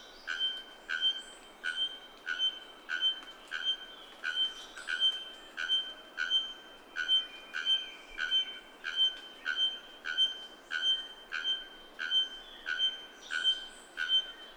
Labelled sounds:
Bare-throated Bellbird (Procnias nudicollis)
- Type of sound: canto